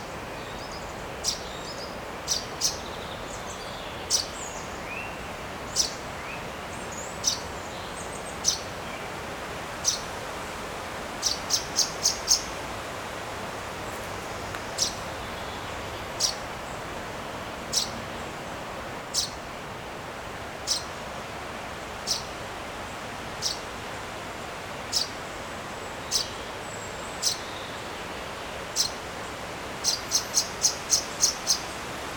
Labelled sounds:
Common Chaffinch (Fringilla coelebs)
- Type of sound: begging call